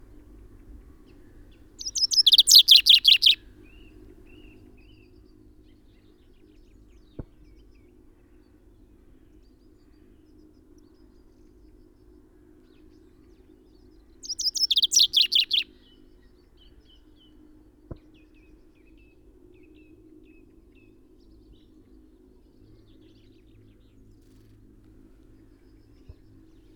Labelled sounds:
Common Chaffinch (Fringilla coelebs)
- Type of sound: call, song
- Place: Ryedale District (near Helperthorpe), North Yorkshire, England, United Kingdom
- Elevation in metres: 80
- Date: 2018-02-18 06:58